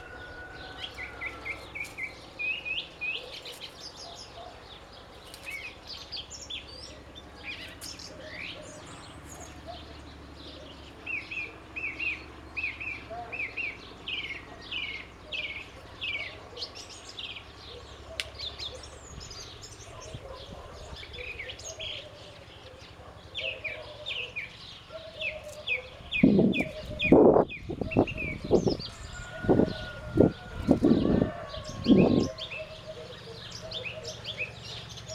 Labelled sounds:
Song Thrush (Turdus philomelos)
- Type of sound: song